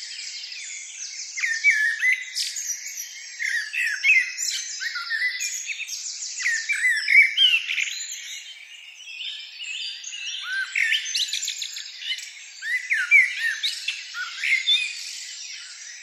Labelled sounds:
Common Blackbird (Turdus merula)
- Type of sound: song